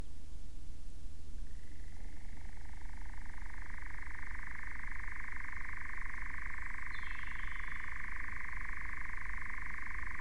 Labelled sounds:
European Nightjar (Caprimulgus europaeus)
- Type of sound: call, song
- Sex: male
- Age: adult
- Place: Bishops Wood, near Chipnall, Shropshire/Staffordshire, England, United Kingdom
- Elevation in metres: 140
- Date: 2020-05-27 03:30
- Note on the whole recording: Song, wing clap and call